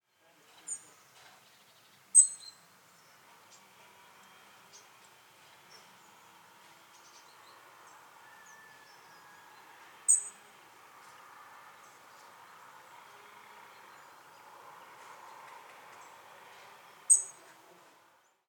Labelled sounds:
European Robin (Erithacus rubecula)
- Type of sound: call
- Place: Cordes-sur-Ciel, Tarn, Occitanie, France
- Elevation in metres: 280
- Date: 2021-11-12 10:30
- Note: High-pass filtered (2000Hz, 6dB). d100 + clippy em272 stereo